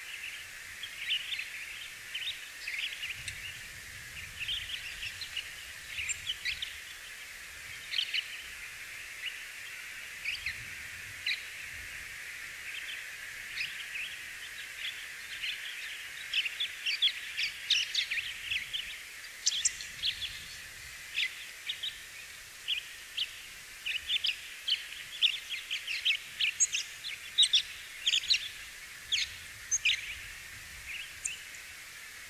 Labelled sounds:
Bright-rumped Yellow Finch (Sicalis uropigyalis)
- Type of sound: call